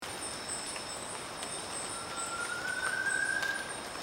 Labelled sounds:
Thicket Antpitta (Hylopezus dives)
- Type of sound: call
- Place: Arenal Observatory Lodge, Fortuna, Costa Rica
- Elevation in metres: 260
- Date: 2015-02-12 09:00
- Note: Heard this bird on the waterfall trail. It was calling from the canopy